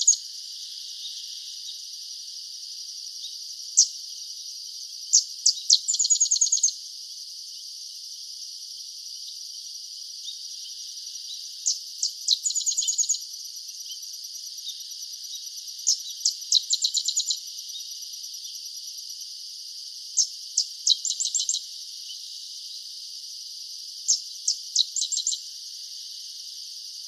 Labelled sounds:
Sedge Wren (Cistothorus stellaris)
- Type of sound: song